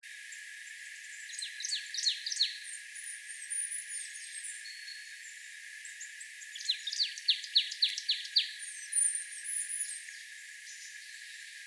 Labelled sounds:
Marsh Tit (Poecile palustris)
- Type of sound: song
- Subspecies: stagnatilis
- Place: Cheboksary, gorod Cheboksary, Республика Чувашская - Чувашия, Russian Federation
- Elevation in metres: 190
- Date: 2014-03-24 16:00